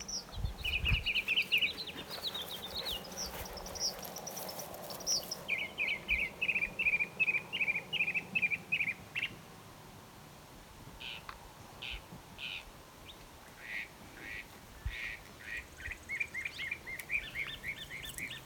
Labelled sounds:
Northern Mockingbird (Mimus polyglottos)
- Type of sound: song
- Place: Stagecoach Tr, Larimer County, Colorado, United States
- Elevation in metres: 1800
- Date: 2020-04-29 18:50